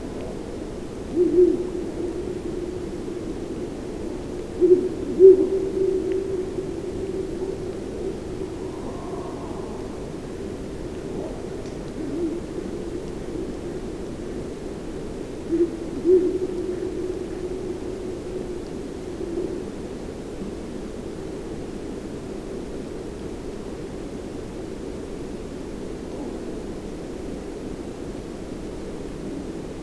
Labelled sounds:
Ural Owl (Strix uralensis)